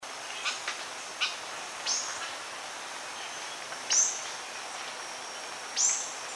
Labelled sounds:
Flame-crested Tanager (Loriotus cristatus)
- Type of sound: call
- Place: Estação Ecológica de Murici, Murici, Alagoas, Brazil
- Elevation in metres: 580
- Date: 2007-04-20 10:19
- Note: DCB 579-5d